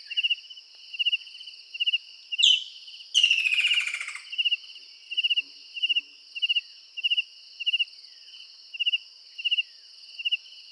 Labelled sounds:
Woodland Kingfisher (Halcyon senegalensis)
- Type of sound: call